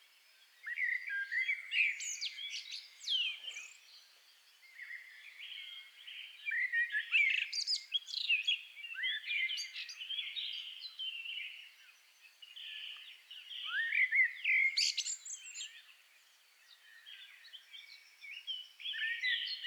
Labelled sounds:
Common Blackbird (Turdus merula)
- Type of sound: song
- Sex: male
- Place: Gmina Brochów (near Władysławów), Powiat sochaczewski, Mazowieckie, Poland
- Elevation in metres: 70
- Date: 2020-06-14 03:30